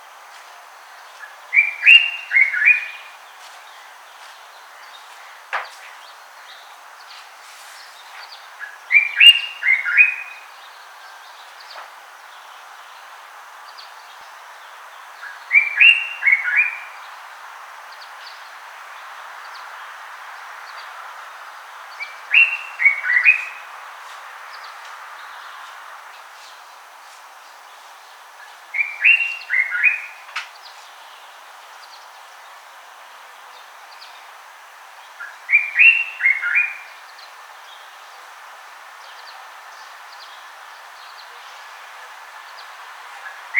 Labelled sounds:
Dark-capped Bulbul (Pycnonotus tricolor)
- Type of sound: song